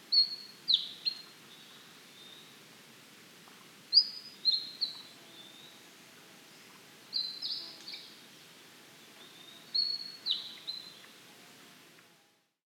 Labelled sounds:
Rufous-gorgeted Flycatcher (Ficedula strophiata)
- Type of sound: song